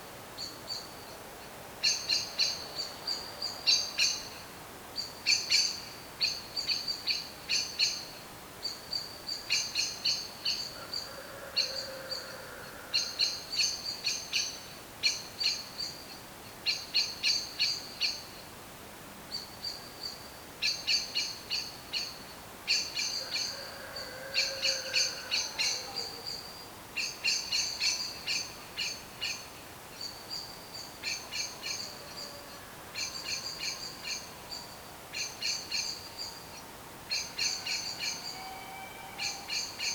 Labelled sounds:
Common Blackbird (Turdus merula)
- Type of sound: alarm call